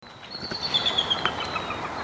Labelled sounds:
Bald Eagle (Haliaeetus leucocephalus)
- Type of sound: call
- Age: adult
- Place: Tualatin River NWR, Washington County, Oregon, United States
- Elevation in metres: 40
- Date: 2019-04-14 13:30
- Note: Recording amplified. High pass filter used